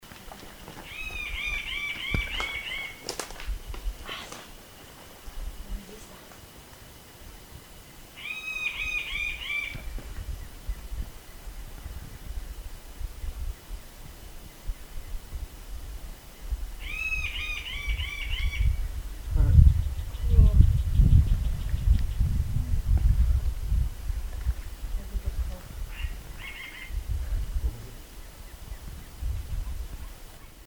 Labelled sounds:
Northern Mountain Cacique (Cacicus leucoramphus)
- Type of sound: song
- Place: Parque Nacional Natural Chingaza, Cundinamarca, Colombia
- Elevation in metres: 3200
- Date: 2011-12-30 08:00